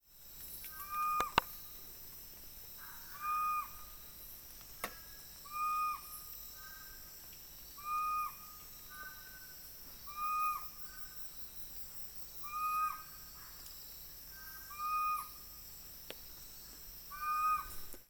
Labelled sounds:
Red-chested Owlet (Glaucidium tephronotum)
- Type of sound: call, song
- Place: Ouesso, Sangha, Congo (Brazzaville)
- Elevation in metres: 500
- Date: 2019-10-14 21:30
- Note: species unsure. sounds very similar as to red-chested owlet and this species was also recorded in the near vicinity by daylight